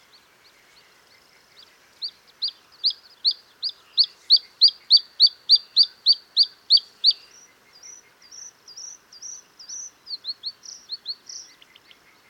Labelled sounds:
Bluethroat (Luscinia svecica)
- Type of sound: song